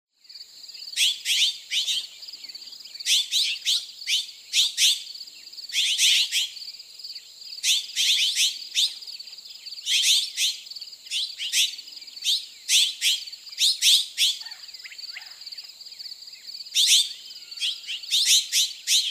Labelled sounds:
Mexican Jay (Aphelocoma wollweberi)
- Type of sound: call
- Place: Sycamore Canyon, Santa Cruz County, Arizona, United States
- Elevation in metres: 1200
- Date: 2019-07-27 05:23
- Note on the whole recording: hidden flock calling very early in the morning